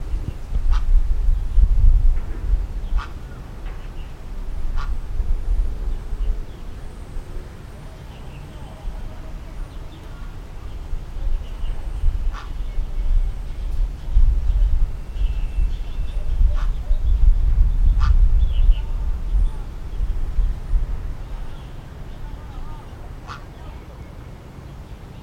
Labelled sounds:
Purple Heron (Ardea purpurea)
- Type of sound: call
- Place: 內湖五分埤, Taiwan
- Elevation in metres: 10
- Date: 2022-12-20 10:51